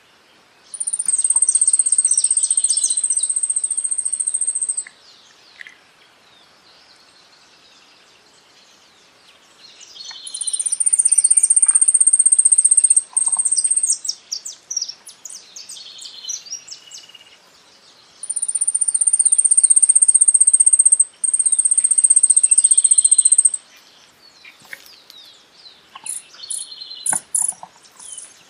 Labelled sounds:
Gilded Sapphire (Hylocharis chrysura)
- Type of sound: song
- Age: adult
- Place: Bagé, State of Rio Grande do Sul, Brazil
- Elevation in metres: 240
- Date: 2021-11-06 6:15